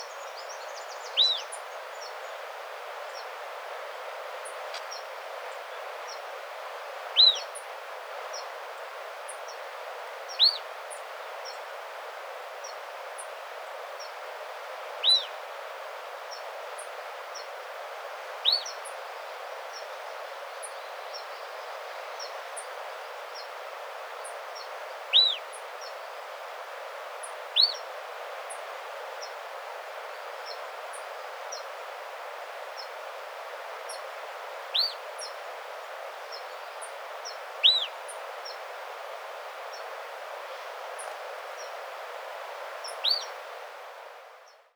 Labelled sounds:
Sierran Elaenia (Elaenia pallatangae)
- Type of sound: call
- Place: Above Leymebamba, Peru
- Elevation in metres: 2500
- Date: 2023-03-19 07:00